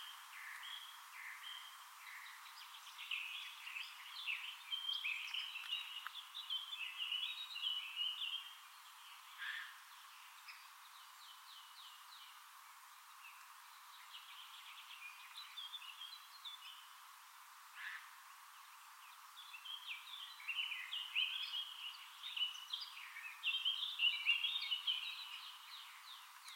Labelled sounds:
Eurasian Blackcap (Sylvia atricapilla)
- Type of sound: song